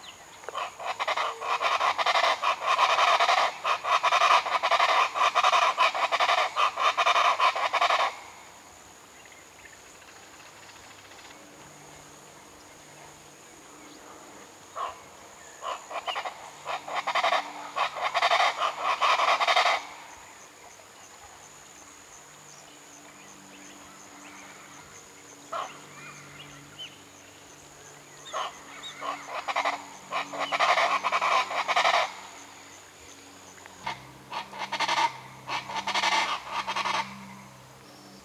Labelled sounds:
Colombian Chachalaca (Ortalis columbiana)
- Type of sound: duet